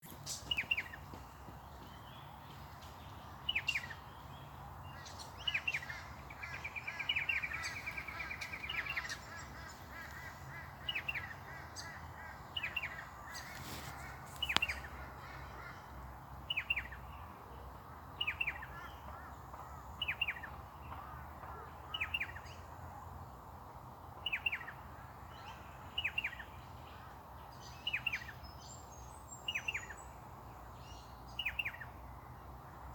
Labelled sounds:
Striated Pardalote (Pardalotus striatus)
- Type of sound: song
- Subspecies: melanocephalus
- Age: adult
- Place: Aspley, Brisbane City, Queensland, Australia
- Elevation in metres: 30
- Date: 2020-05-21 10:21